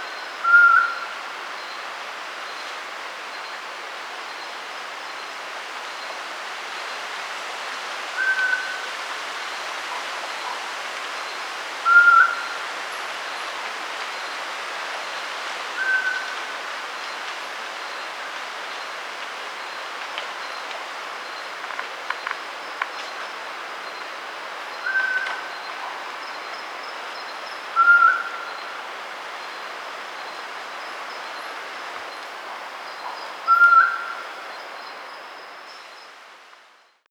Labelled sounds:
Sulawesi Scops Owl (Otus manadensis)
- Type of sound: song